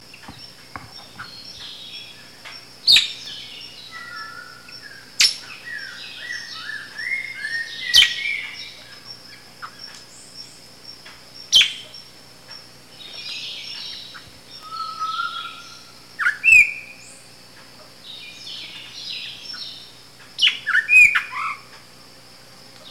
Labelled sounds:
Blue Mockingbird (Melanotis caerulescens)
- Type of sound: call
- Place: Rancho El Cielo, Tamaulipas, Mexico
- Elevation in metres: 1000
- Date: 2000-06-04 10:00
- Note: ID certainty 100%. (Archiv. tape 103 side A track 15 seq. A)